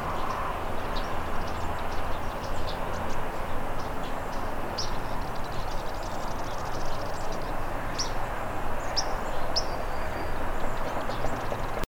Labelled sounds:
White-crowned Sparrow (Zonotrichia leucophrys)
- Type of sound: call